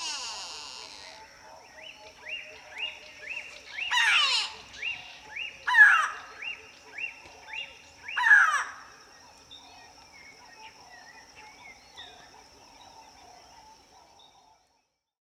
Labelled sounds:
Grey Go-away-bird (Crinifer concolor)
- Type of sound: call